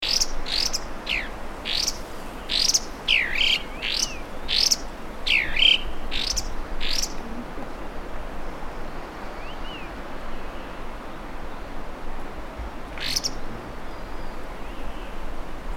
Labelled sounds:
Elliot's Laughingthrush (Trochalopteron elliotii)
- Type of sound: call, song
- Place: Labahe National Nature Reserve, China
- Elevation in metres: 2750
- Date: 2012-05-28 11:05
- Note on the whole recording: In a bamboo-dominated area - seemed to be feeding alongside Brown Parrotbill. Probably the same individual or member of same group as in XC111121